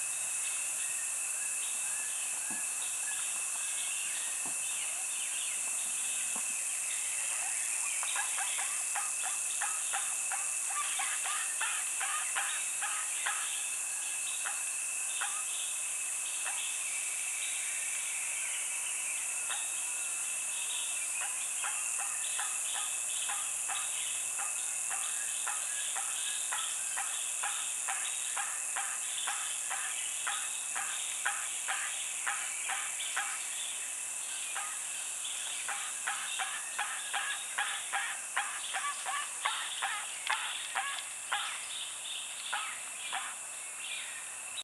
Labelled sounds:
Crested Guan (Penelope purpurascens)
- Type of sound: call